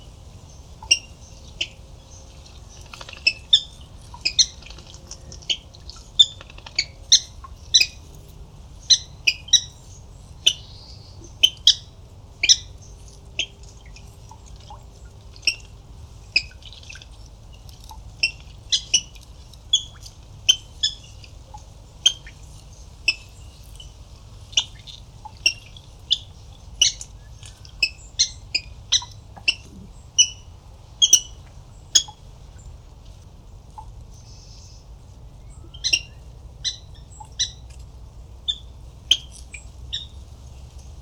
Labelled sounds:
Water Rail (Rallus aquaticus)
- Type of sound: call